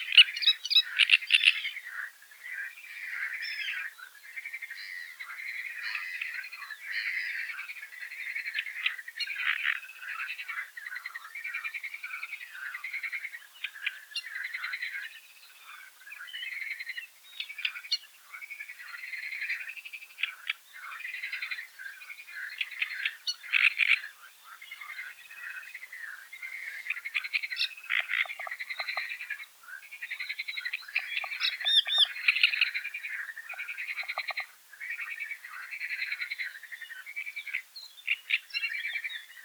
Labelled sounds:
Great Reed Warbler (Acrocephalus arundinaceus)
- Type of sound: song